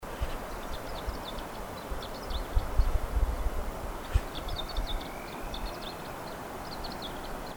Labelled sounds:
Giant Conebill (Conirostrum binghami)
- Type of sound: song
- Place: Abra Malaga (polilepys forest), Peru
- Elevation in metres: 3500
- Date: 2011-11-13 08:00